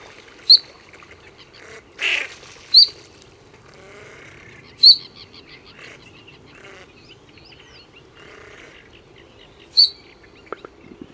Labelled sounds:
Common Pochard (Aythya ferina)
- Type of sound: alarm call, call, flight call
- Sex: female
- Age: juvenile
- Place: Trappes, Yvelines, Île-de-France, France
- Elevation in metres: 160
- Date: 2019-07-06 10:00